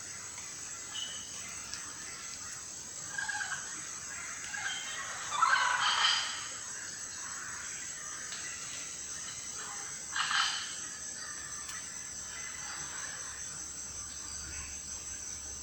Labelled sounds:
Southern Mealy Amazon (Amazona farinosa)
- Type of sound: song